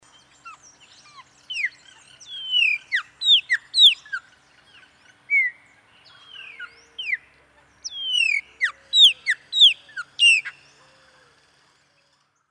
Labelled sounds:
Chopi Blackbird (Gnorimopsar chopi)
- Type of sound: song
- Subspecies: chopi
- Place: Reserva Natural da Vale - Linhares, Espirito Santo, Brazil
- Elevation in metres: 40
- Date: 2004-03-12 17:08
- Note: Grounds of hotel in cleared area in lowland forest. Single bird